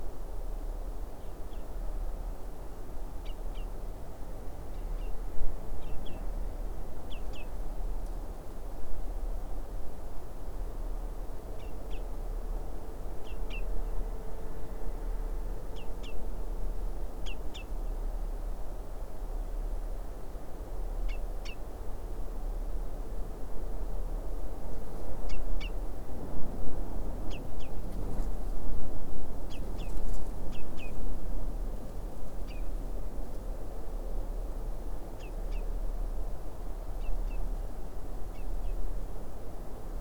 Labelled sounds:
Common Redshank (Tringa totanus)
- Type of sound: nocturnal flight call
- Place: Kristinelund, Mörbylånga Municipality, Kalmar län, Sweden
- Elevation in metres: 20
- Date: 2022-05-13 23:25